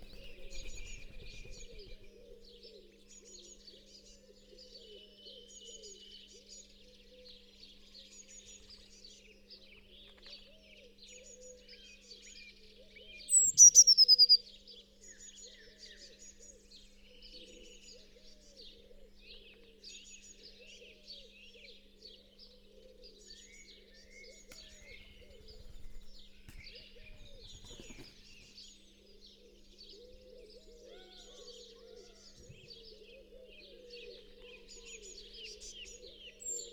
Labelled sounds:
Eurasian Blue Tit (Cyanistes caeruleus)
- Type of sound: song